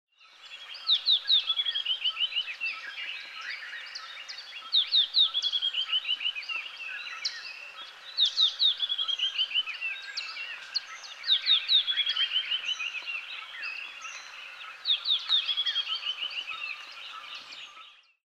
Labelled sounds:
White-browed Scrub Robin (Cercotrichas leucophrys)
- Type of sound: song
- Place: Mutinondo Wilderness area, Northern Province, Zambia
- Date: 2016-09-13 07:00